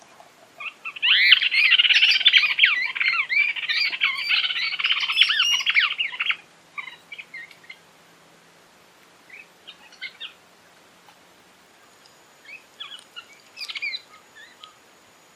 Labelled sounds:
Suiriri Flycatcher (Suiriri suiriri)
- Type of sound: call, song
- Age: adult
- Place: Santa Rita do Novo Destino, Goiás, Chácara Jayrson, Brazil
- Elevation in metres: 500
- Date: 2022-06-17 7:34